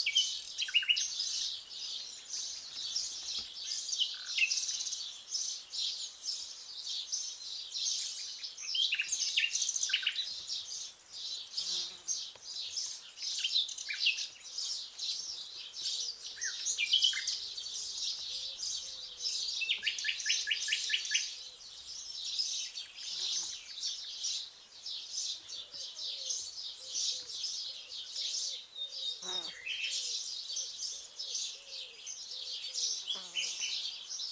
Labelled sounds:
House Sparrow (Passer domesticus)